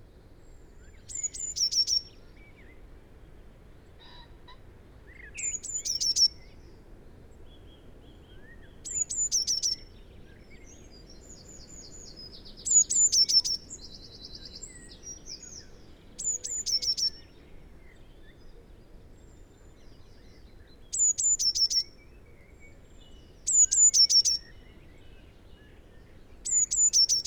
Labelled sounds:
Eurasian Blue Tit (Cyanistes caeruleus)
- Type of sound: song